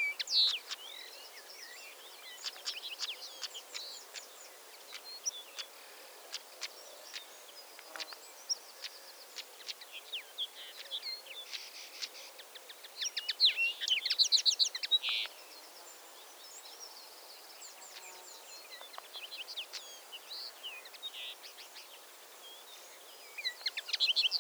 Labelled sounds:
Common Linnet (Linaria cannabina)